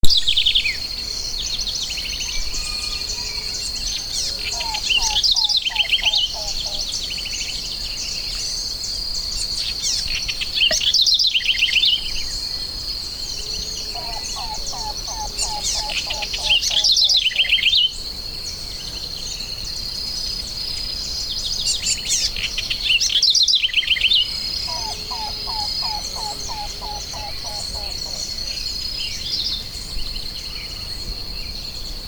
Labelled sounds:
Dark-billed Cuckoo (Coccyzus melacoryphus)
- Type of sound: call
- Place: Campo Mourão, Paraná, Brazil
- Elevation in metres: 650
- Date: 2015-11-20 08:30